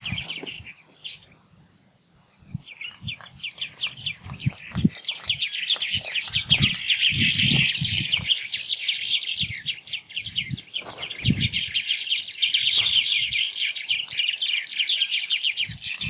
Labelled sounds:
Green-capped Eremomela (Eremomela scotops)
- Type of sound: call
- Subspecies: scotops
- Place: Mabusa, Nkangala, Mpumalanga, South Africa
- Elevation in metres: 1300
- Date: 2014-10-19 07:05
- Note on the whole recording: Grouo of birds scolding Pearl Spotted Owlet